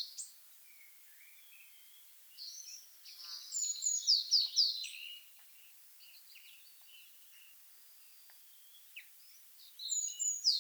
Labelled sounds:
Eurasian Blue Tit (Cyanistes caeruleus)
- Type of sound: song